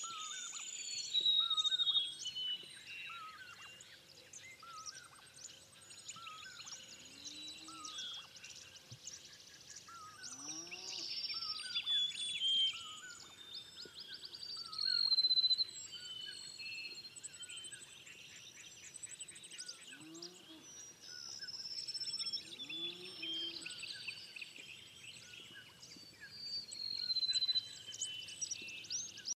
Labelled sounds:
Common Poorwill (Phalaenoptilus nuttallii)
- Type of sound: song